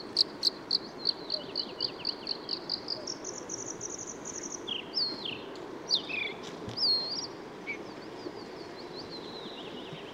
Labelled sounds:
Bluethroat (Luscinia svecica)
- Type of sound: song